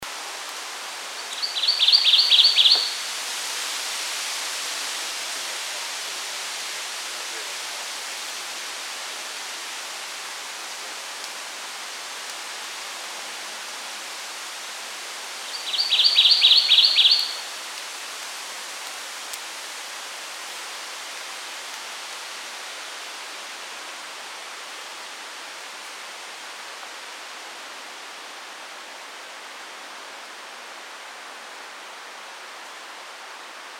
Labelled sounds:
Kentucky Warbler (Geothlypis formosa)
- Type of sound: song
- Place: Reddin State Forest, Sussex, Delaware, United States
- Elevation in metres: 10
- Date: 2013-05-24 13:30